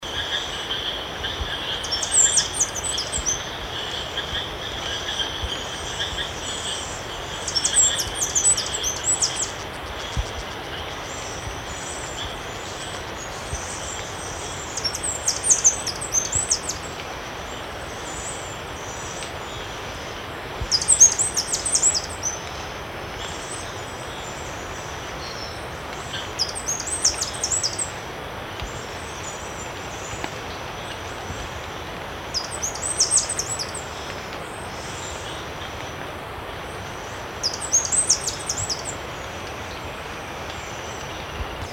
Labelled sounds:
Orange-billed Sparrow (Arremon aurantiirostris)
- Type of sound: song
- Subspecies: occidentalis
- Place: Pichincha: Río Guaycuyacu, Ecuador
- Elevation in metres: 550
- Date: 2008-02-17 06:00